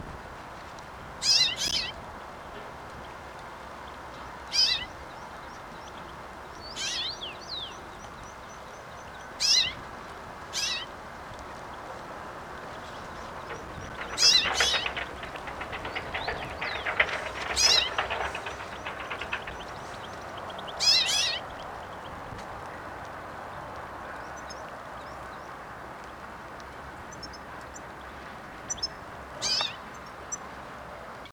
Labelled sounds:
Common Rosefinch (Carpodacus erythrinus)
- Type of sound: call
- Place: Keskustori D (near Tampere), Tampere, Pirkanmaa, Finland
- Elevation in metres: 90
- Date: 2022-06-01 17:30